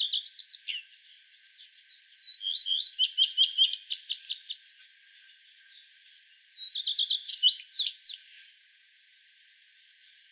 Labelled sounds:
Common Redstart (Phoenicurus phoenicurus)
- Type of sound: song